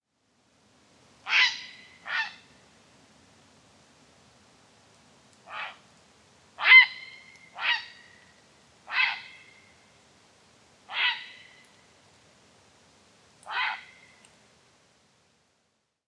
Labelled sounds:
Grey Heron (Ardea cinerea)
- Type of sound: nocturnal flight call
- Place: Kåddis, Umeå, Västerbottens län, Sweden
- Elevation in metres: 60
- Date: 2022-07-30 03:00